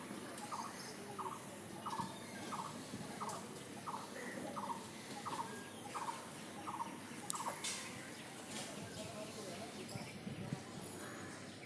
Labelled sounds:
Blue-throated Barbet (Psilopogon asiaticus)
- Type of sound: call